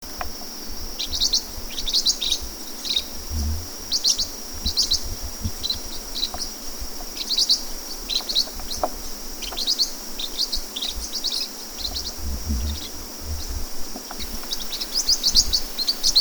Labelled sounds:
Cobalt-rumped Parrotlet (Forpus xanthopterygius)
- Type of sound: song
- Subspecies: flavissimus
- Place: Santa Cruz Cabrália, Bahia, Brazil
- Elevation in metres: 130
- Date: 2014-06-01 06:30
- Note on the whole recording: FCF01016 - Fonoteca Casa da Floresta